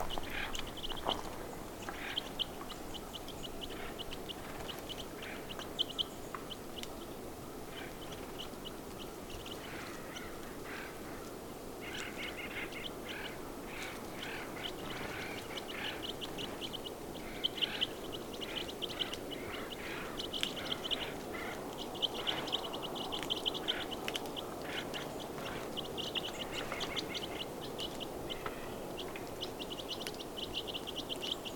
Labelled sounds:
Red Crossbill (Loxia curvirostra)
- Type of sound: flight call
- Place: Cypress Picnic Area, Mount Lemmon, Pima County, Arizona, United States
- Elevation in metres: 1800
- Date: 2018-02-14 08:36
- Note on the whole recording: Type 6 red crossbill flight calls made by a flock of about 20 crossbills as they were feeding on Chihuahua pines. Acorn woodpeckers, white-breasted nuthatch, and high-pitched, soft calls from some other species are also audible. The crossbill calls accelerated as a loud truck approached and then most of the birds flew off as the truck drove by the tree the birds were in, which was right next to the highway. Equipment: Sony PCM-M10 recorder and a Sennheiser ME67 microphone. Edits to the file: trimmed and normalized to -3 dB